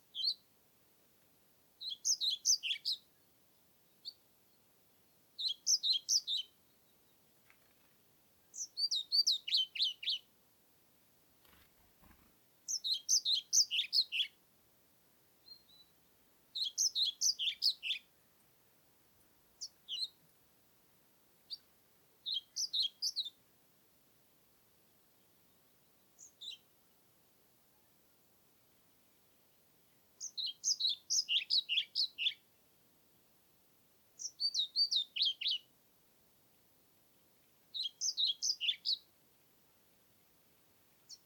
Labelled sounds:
European Pied Flycatcher (Ficedula hypoleuca)
- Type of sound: song